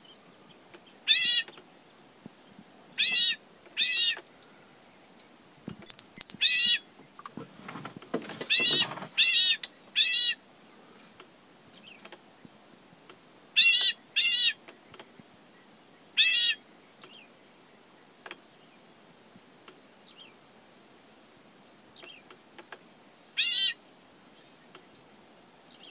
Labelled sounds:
Cape Longclaw (Macronyx capensis)
- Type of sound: call